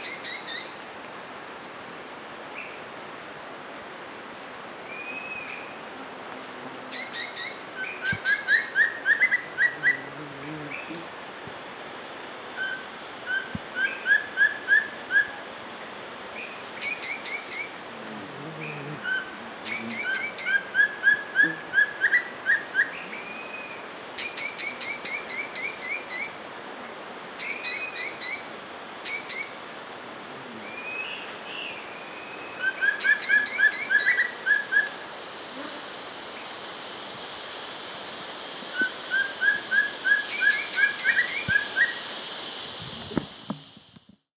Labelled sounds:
Wing-barred Piprites (Piprites chloris)
- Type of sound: song